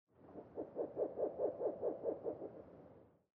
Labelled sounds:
Rufous-legged Owl (Strix rufipes)
- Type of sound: call
- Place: Melosilla, Chile
- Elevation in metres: 360
- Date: 2012-09-11 00:00
- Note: Filtro FFT